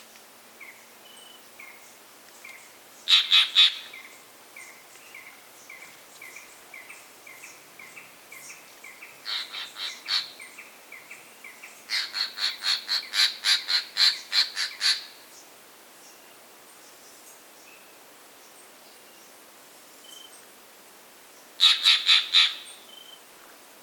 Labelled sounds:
Inca Jay (Cyanocorax yncas)
- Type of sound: call